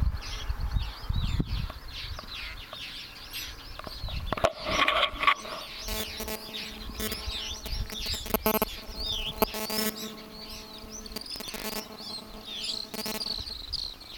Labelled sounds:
South African Cliff Swallow (Petrochelidon spilodera)
- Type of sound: call